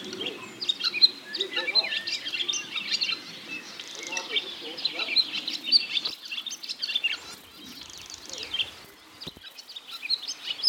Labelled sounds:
Barn Swallow (Hirundo rustica)
- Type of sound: song